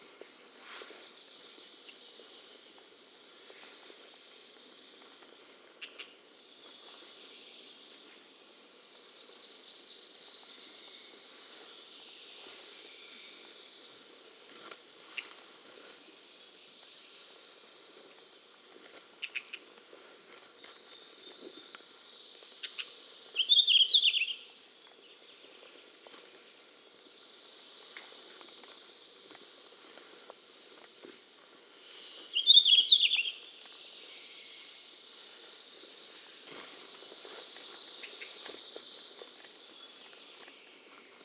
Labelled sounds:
Red-flanked Bluetail (Tarsiger cyanurus)
- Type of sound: alarm call, call
- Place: Slyudyansky District, Irkutskaya oblast, Russian Federation
- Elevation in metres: 500
- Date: 2019-06-27 05:00